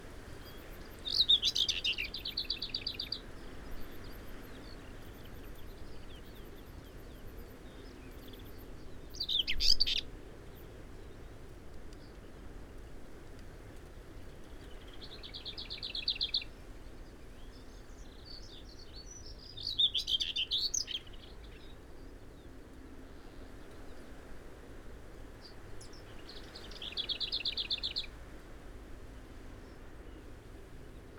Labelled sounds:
Common Whitethroat (Curruca communis)
- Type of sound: song
- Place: Ryedale District (near West Lutton), North Yorkshire, England, United Kingdom
- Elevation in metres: 90
- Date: 2017-05-01 06:22